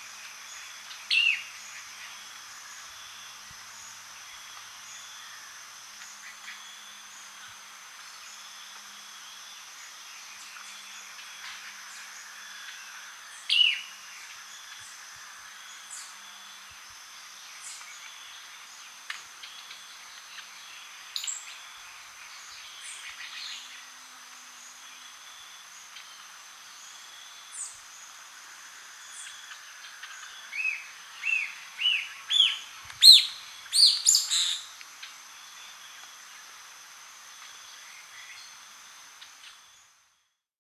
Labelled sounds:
Golden-headed Manakin (Ceratopipra erythrocephala)